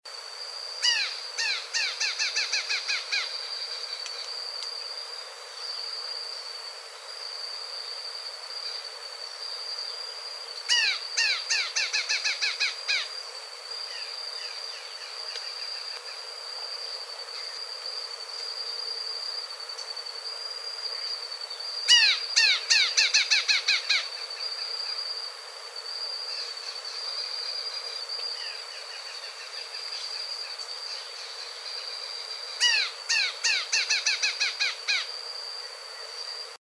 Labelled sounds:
Grey-hooded Flycatcher (Mionectes rufiventris)
- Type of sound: song
- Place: Inhotim, Brumadinho, Minas Gerais State, Brazil
- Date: 2008-01-23